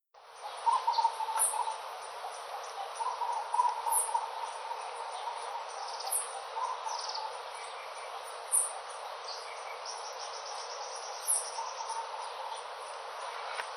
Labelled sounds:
Green Ibis (Mesembrinibis cayennensis)
- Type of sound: flight call, song
- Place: Estufa 2, Ubatuba, São Paulo, Brazil
- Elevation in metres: 10
- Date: 2016-07-30 07:37
- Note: Dia ainda amanhecendo, dois indivíduos voando e vocalizando sobre uma área de restinga florestal pantanosa . Sem muitos detalhes sobre as características físicas pelo fato de voarem alto . Ave recentemente encontrada no município e ainda é pouco vista em Ubatuba . Aparecem num pequeno fragmento de restinga florestal pantanosa entre Agosto e Março , na região centro-sul do município